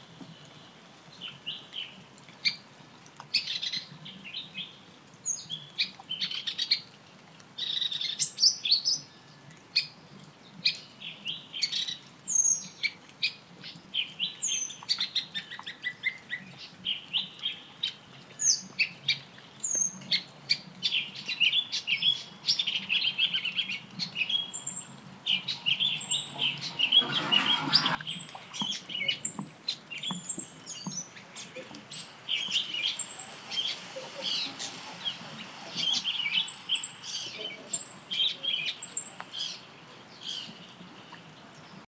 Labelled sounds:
Orange-bellied Leafbird (Chloropsis hardwickii)
- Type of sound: song
- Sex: male
- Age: adult
- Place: Laifengshan National Forest Park, Tengchong, Yunnan, China
- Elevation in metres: 1800
- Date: 2017-01-04 11:00